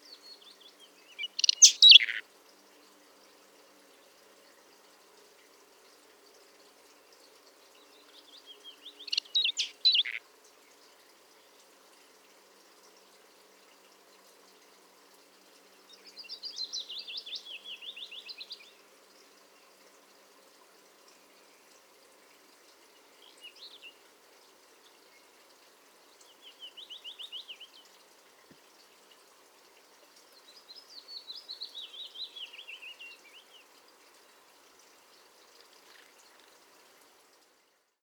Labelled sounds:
Whinchat (Saxicola rubetra)
- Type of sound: song